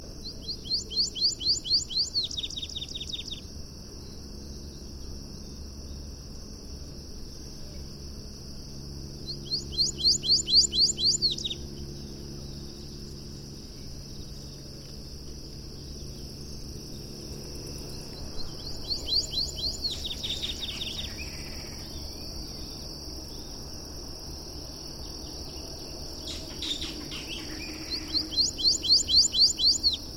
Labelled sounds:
Morelet's Seedeater (Sporophila morelleti)
- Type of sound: song
- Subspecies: morelleti
- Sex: male
- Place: Cerro San Juan, Ixtaczoquitlan Veracruz., Mexico
- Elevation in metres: 1000
- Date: 2015-07-18 09:00
- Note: male singing and it changes, once, of perch